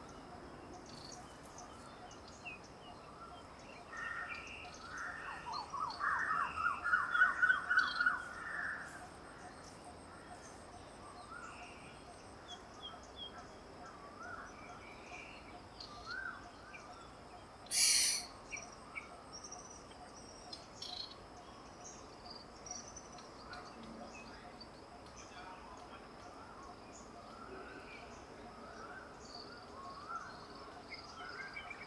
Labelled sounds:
Thick-billed Warbler (Arundinax aedon)
- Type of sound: call